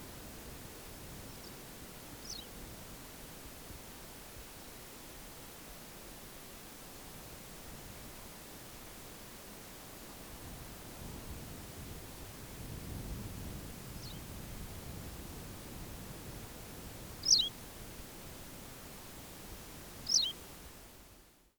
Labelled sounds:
Berthelot's Pipit (Anthus berthelotii)
- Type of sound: song